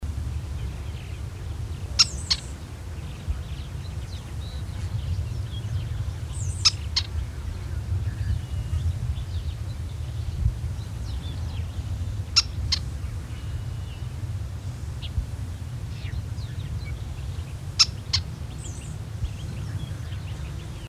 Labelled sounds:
Grey-and-white Tyrannulet (Pseudelaenia leucospodia)
- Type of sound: call
- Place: Guayas: 3 km E Pacoa Beach, Ecuador
- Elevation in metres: 10
- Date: 2003-02-16 09:30